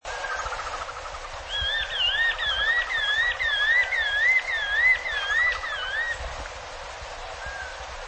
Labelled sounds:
Rufous-browed Peppershrike (Cyclarhis gujanensis)
- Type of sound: song
- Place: Fazenda Baixo da Lasca, Francisco Sá, Minas Gerais, Brazil
- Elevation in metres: 650
- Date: 2001-07-14 16:00
- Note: Song of a perched peppershrike